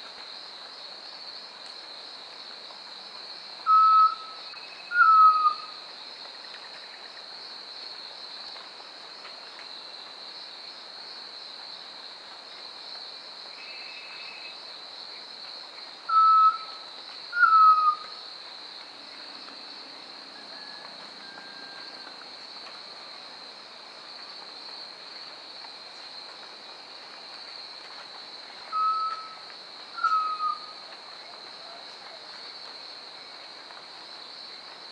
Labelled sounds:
Mindanao Scops Owl (Otus mirus)
- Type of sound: song